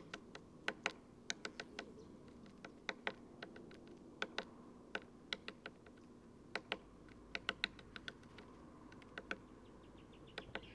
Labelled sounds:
Great Spotted Woodpecker (Dendrocopos major)